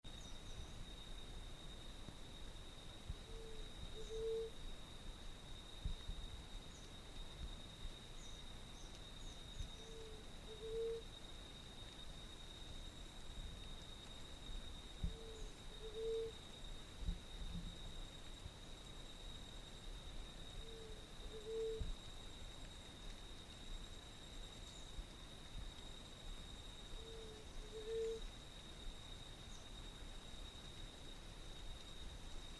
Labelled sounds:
Yungas Dove (Leptotila megalura)
- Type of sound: song
- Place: Nor Yungas, La Paz Department, Bolivia
- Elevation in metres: 1296
- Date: 2011-11-06 7:35